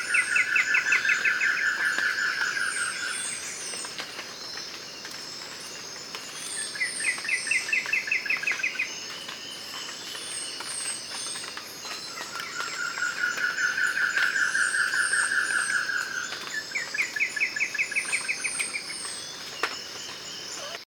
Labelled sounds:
Dusky Antbird (Cercomacroides tyrannina)
- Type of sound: song